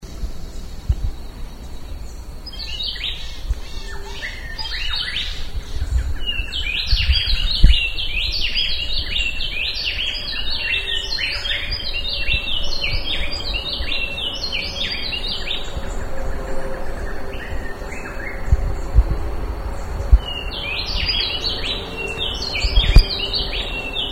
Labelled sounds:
Whiskered Wren (Pheugopedius mystacalis)
- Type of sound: song
- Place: Laguna de Pedro Palo, Cundinamarca, Colombia
- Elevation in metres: 2000
- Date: 2009-01-12 08:00